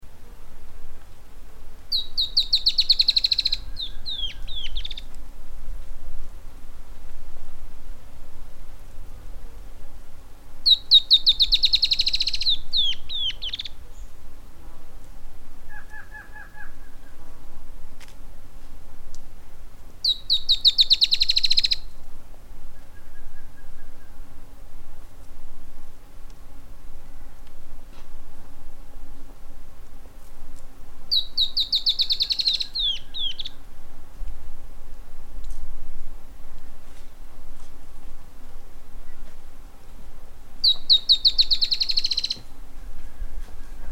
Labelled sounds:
Dusky-tailed Antbird (Drymophila malura)
- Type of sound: song
- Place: Sao Bernardo, lower Pico da Caledônia, Nova Friburgo, RJ, Brazil
- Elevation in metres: 1500
- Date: 2014-08-21 13:24
- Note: Natural song from bird in thick shrubs near main road